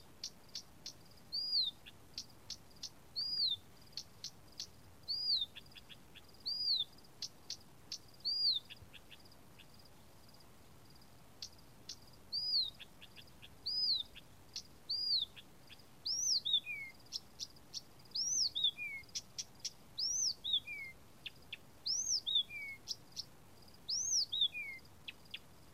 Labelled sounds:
Blyth's Reed Warbler (Acrocephalus dumetorum)
- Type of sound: song